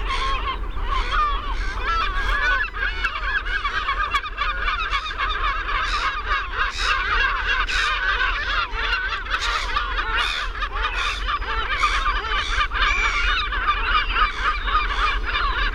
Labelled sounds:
Black-headed Gull (Chroicocephalus ridibundus)
- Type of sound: call